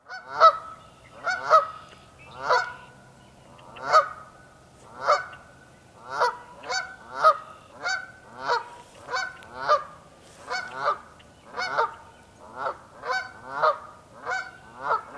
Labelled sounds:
Canada Goose (Branta canadensis)
- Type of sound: call
- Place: Peterborough, Peterborough County, Ontario, Canada
- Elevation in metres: 220
- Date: 2015-04-16 18:30
- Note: Recorded because they were close and I thought I could make a decent recording. 4 geese making a ruckus